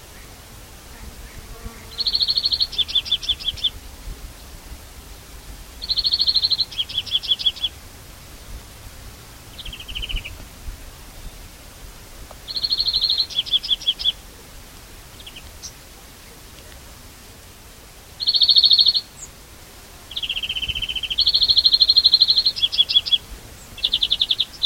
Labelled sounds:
European Greenfinch (Chloris chloris)
- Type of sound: song